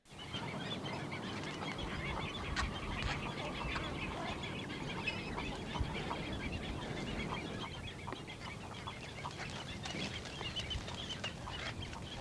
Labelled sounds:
Western Cattle Egret (Bubulcus ibis)
- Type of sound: song
- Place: Cundinamarca, Bogotá D.C., Parque La Florida, Colombia
- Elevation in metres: 2600
- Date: 1994-01-22